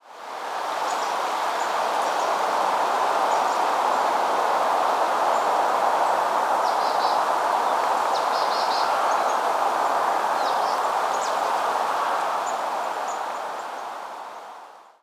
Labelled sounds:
Marsh Tit (Poecile palustris)
- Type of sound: call
- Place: Viikki-Vanhankaupunginlahti, Helsinki, Uusimaa, Finland
- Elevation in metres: 0
- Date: 2023-10-18 08:11